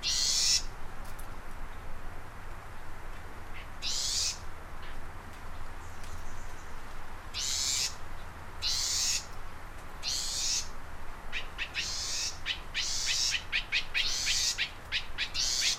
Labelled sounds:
Bewick's Wren (Thryomanes bewickii)
- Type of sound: call